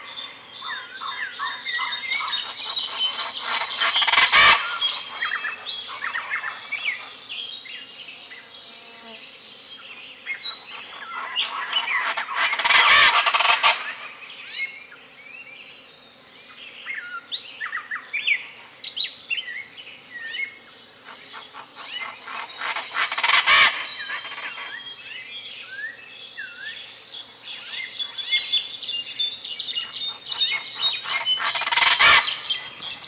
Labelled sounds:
West Mexican Chachalaca (Ortalis poliocephala)
- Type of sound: dawn chorus
- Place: El Jacal de San Antonio area, Colima, Mexico
- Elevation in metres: 1000
- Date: 2002-03-27 06:30
- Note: ID certainty 100%. (Archiv. tape 142 side B track 6 seq. A)